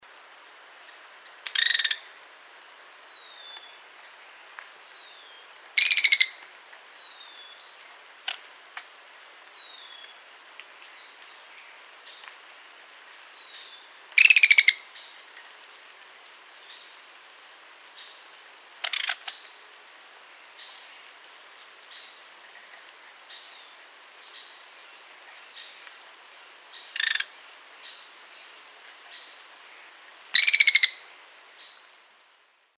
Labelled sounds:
Eye-ringed Tody-Tyrant (Hemitriccus orbitatus)
- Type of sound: call, song
- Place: Reserva Ecológica de Guapiaçu, RJ, Brazil
- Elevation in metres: 200
- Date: 2006-11-03 11:08
- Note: Secondary humid forest. Single bird